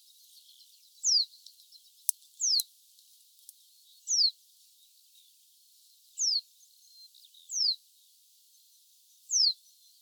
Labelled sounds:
Common Reed Bunting (Emberiza schoeniclus)
- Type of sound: call